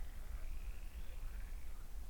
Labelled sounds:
Baillon's Crake (Zapornia pusilla)
- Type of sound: Contact call, call
- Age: adult
- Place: Arrondissement d'Abbeville (near Port-le-Grand), Somme, Hauts-de-France, France
- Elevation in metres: 0
- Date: 2021-05-30 02:07